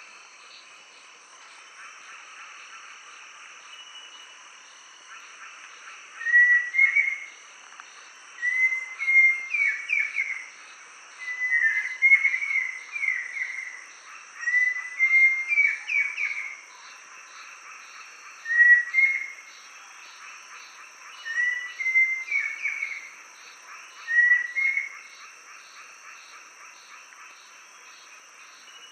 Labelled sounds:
Hook-billed Kingfisher (Melidora macrorrhina)
- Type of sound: song